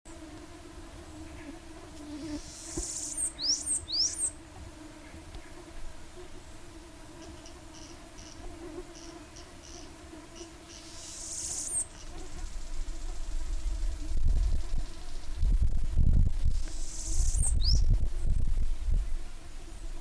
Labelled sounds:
Bananaquit (Coereba flaveola)